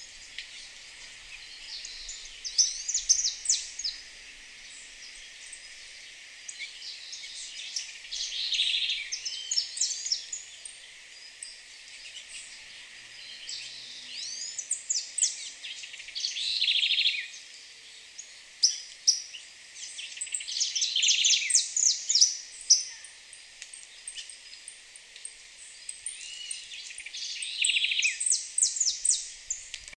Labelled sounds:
House Wren (Troglodytes aedon)
- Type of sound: song